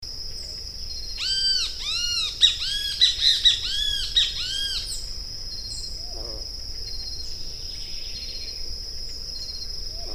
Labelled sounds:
Great Kiskadee (Pitangus sulphuratus)
- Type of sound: call, song
- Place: Margem do Rio Sesmarias, Bairro Ipiranga, Resende, Rio de Janeiro, Brazil
- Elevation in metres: 400
- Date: 2019-04-01 05:59